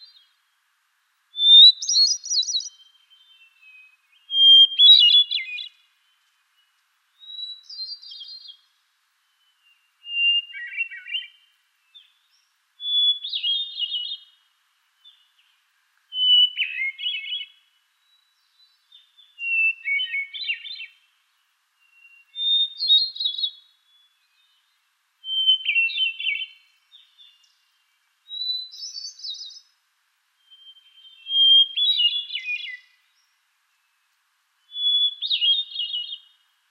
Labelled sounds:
Hermit Thrush (Catharus guttatus)